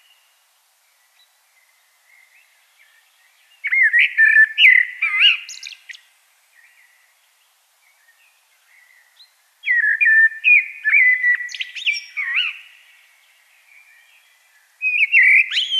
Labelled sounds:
Common Blackbird (Turdus merula)
- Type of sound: song